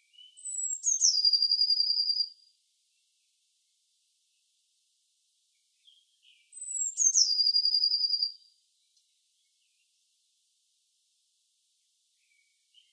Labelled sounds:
Eurasian Blue Tit (Cyanistes caeruleus)
- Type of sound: song